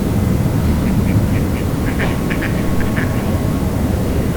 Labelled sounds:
Mallard (Anas platyrhynchos)
- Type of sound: flight call
- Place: Amersfoort, Amersfoort, Utrecht, Netherlands
- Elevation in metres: 10
- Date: 2019-04-17 00:15
- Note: Night recording in garden. Some kind of duck?